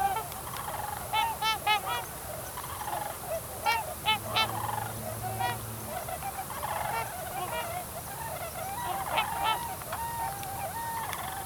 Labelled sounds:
Trumpeter Swan (Cygnus buccinator)
- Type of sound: call